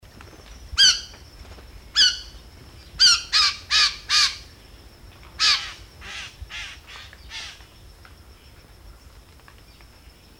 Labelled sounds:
Makira Honeyeater (Meliarchus sclateri)
- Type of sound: call
- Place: Baranaigasi Ridge, Makira, Solomon Islands
- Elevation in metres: 900
- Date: 2006-11-30 07:45
- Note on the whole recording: Tape ref. B 588-616